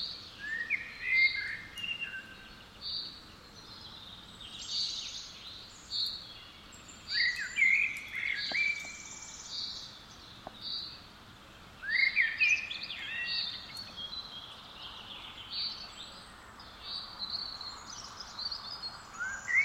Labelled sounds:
Common Blackbird (Turdus merula)
- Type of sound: song